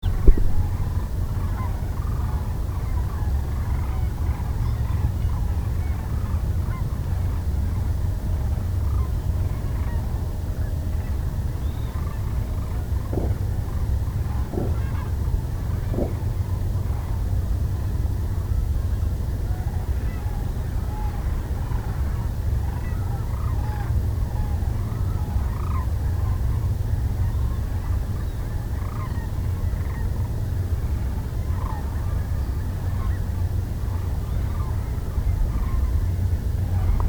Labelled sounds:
Sandhill Crane (Antigone canadensis)
- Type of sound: call
- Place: NW Oak Island Rd, Sauvie Island, Multnomah County, Oregon, United States
- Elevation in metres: 10
- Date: 2019-11-06 11:30